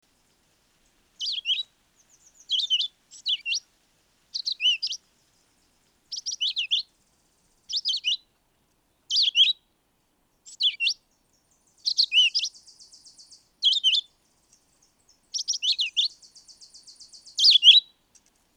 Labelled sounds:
Philadelphia Vireo (Vireo philadelphicus)
- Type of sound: song
- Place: Pipeline Mainline Road, Fort Nelson, British Columbia, Canada
- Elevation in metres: 300
- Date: 2014-06-01 15:00
- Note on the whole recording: song the same bird as in XC189432, in response to playback